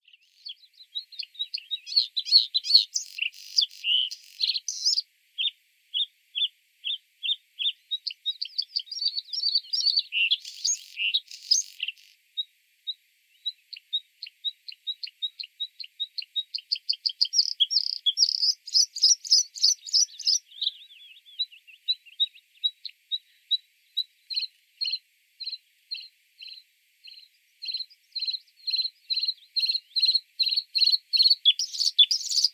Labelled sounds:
Bluethroat (Luscinia svecica)
- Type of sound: song
- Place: Fiel-Sued, Dithmarschen, Schleswig-Holstein, Germany
- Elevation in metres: 1
- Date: 2011-04-17
- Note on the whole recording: in degenerated bog with shrubs